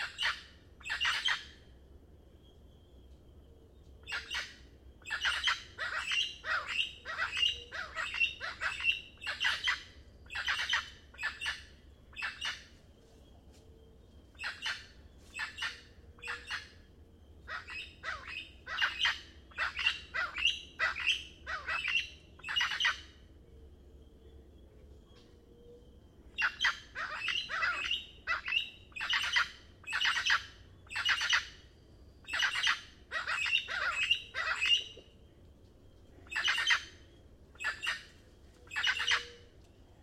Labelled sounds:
Red-lored Amazon (Amazona autumnalis)
- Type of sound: song